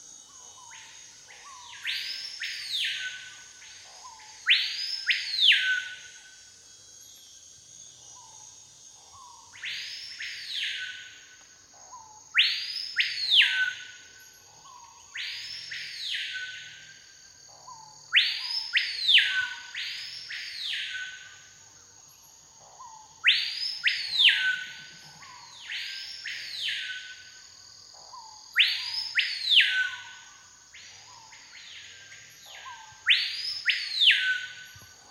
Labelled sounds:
Screaming Piha (Lipaugus vociferans)
- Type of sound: song
- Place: Saul, Arrondissement of St.-Laurent-du-Maroni, French Guiana
- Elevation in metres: 220
- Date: 2022-11-19 06:45
- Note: Recording not edited. Mixer 3 + BP4025. Recorded near the airfield